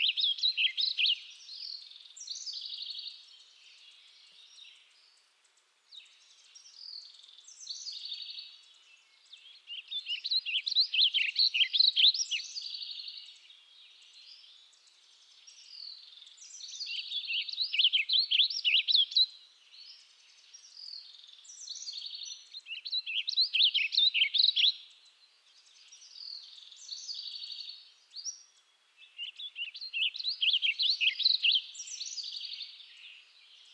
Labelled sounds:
Warbling Vireo (Vireo gilvus)
- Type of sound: song